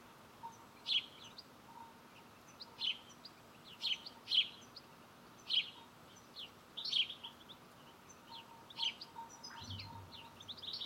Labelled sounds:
House Sparrow (Passer domesticus)